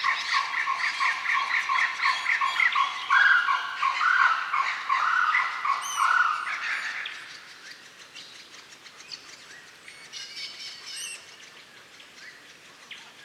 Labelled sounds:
Blue-winged Kookaburra (Dacelo leachii)
- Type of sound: song